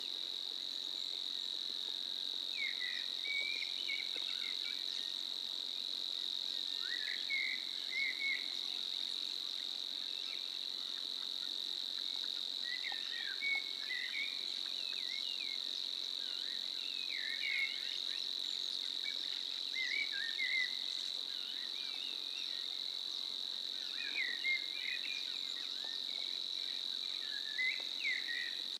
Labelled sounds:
Savi's Warbler (Locustella luscinioides)
- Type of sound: song
- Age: adult
- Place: Oder-Spree (near Storkow), Brandenburg, Germany
- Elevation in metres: 40
- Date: 2023-04-24 05:06